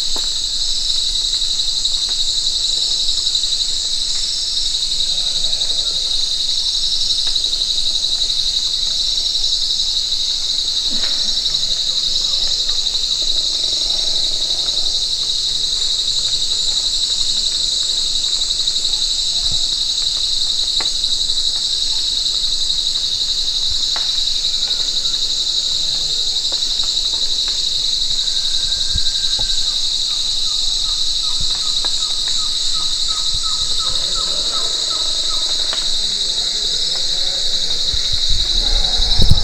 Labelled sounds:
Green-backed Trogon (Trogon viridis)
- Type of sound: song